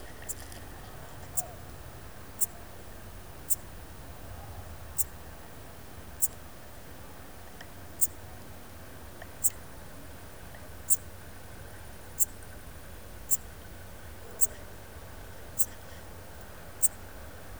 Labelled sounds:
Schmidt's Marbled Bush-cricket (Eupholidoptera schmidti)
- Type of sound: calling song
- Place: Poggio Renatico, Provincia di Ferrara, Emilia-Romagna, Italy
- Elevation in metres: 10
- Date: 2012-07-17 22:30